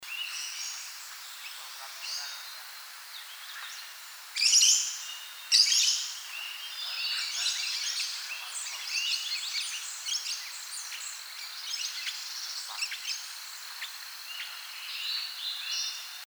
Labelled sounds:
Yellow-cheeked Lorikeet (Saudareos meyeri)
- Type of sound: flight call
- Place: Sulawesi, Lore Lindu, Danau Tambing, Indonesia
- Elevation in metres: 1700
- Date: 2014-08-12 10:07